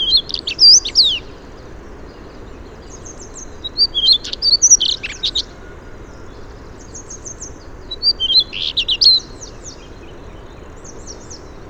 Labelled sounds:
Daurian Redstart (Phoenicurus auroreus)
- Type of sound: song